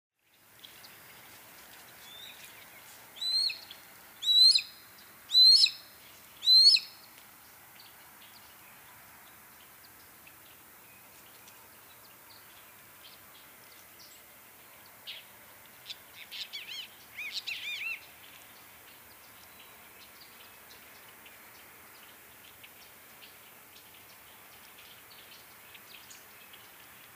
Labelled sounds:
Harris's Hawk (Parabuteo unicinctus)
- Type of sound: call
- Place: Santa Ana National Wildlife Refuge, Texas, United States
- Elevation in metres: 30
- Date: 2016-12-21 07:47
- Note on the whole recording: two calling immatures perched near adult